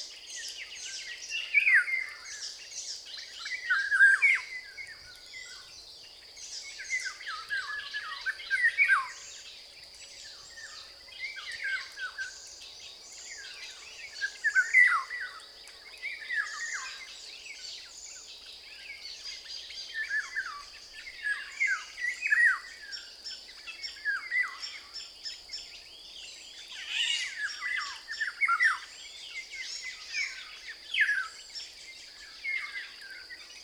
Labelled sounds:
Eurasian Golden Oriole (Oriolus oriolus)